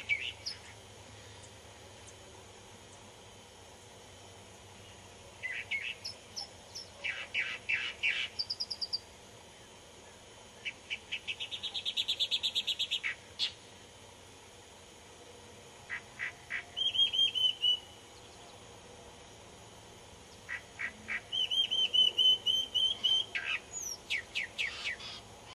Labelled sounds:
Chalk-browed Mockingbird (Mimus saturninus)
- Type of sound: song